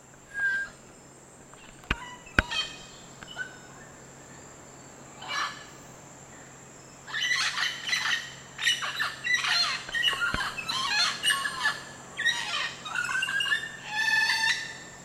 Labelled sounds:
Southern Mealy Amazon (Amazona farinosa)
- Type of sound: song